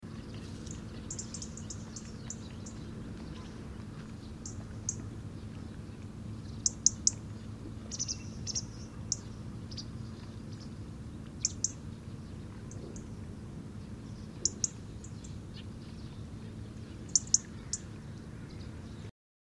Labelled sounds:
European Robin (Erithacus rubecula)
- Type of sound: call
- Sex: male
- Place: Versailleux, Ain, Auvergne-Rhône-Alpes, France
- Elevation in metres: 280
- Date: 2018-11-03 17:30